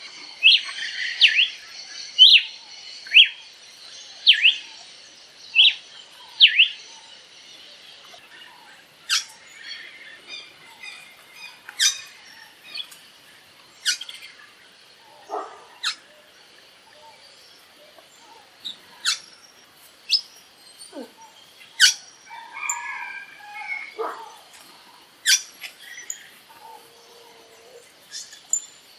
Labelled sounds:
Red-cowled Cardinal (Paroaria dominicana)
- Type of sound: call, song
- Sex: male, uncertain
- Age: adult
- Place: Reserva do Setor Sítio de Recreio Caraíbas-Goiânia, Goiás, Brazil
- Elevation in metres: 750
- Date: 2021-12-09 5:51